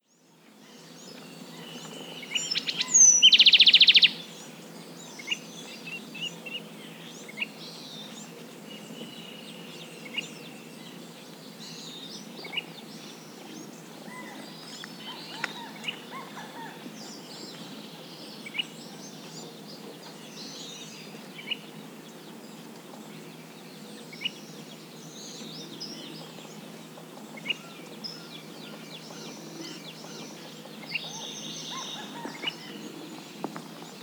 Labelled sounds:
Bewick's Wren (Thryomanes bewickii)
- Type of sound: call, song
- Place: Santa Margarita, San Luis Obispo County, California, United States
- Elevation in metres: 420
- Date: 2017-06-20 6:18